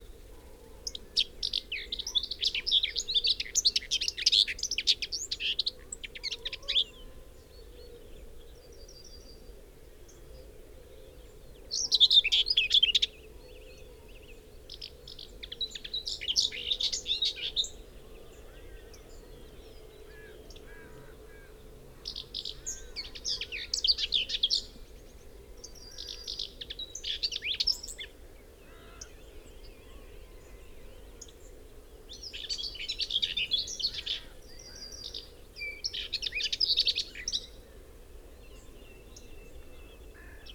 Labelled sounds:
Common Whitethroat (Curruca communis)
- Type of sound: song
- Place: Ryedale District (near West Lutton), North Yorkshire, England, United Kingdom
- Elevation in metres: 90
- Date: 2017-05-20 06:12